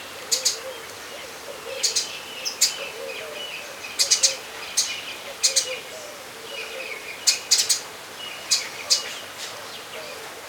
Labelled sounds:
Black-bellied Sunbird (Cinnyris nectarinioides)
- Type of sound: call
- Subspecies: nectarinioides
- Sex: male
- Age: adult
- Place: Elephant Bedroom Camp, Samburu National Reserve, Samburu County, Kenya
- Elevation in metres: 850
- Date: 2022-08-03 06:42
- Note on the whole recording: Active in thorn bush about 4-6 feet above the ground. Northern Puffback call starts at 0:30 and Grey-headed Kingfisher at 0:45. Recording amplified and high pass filter applied to reduce background noise using Audacity